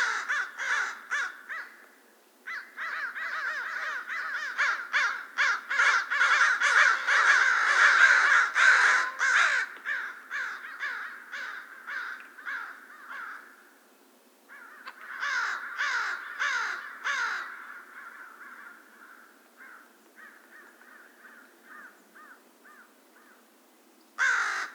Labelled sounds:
American Crow (Corvus brachyrhynchos)
- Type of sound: call